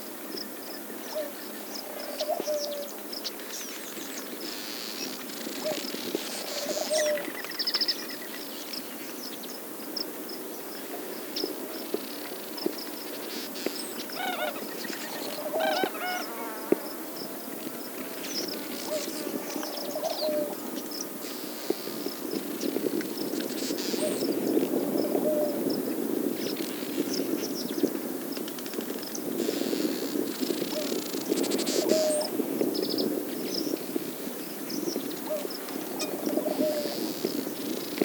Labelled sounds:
African Collared Dove (Streptopelia roseogrisea)